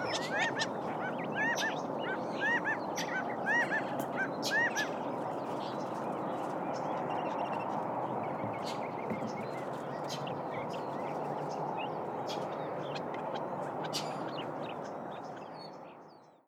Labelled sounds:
Gambel's Quail (Callipepla gambelii)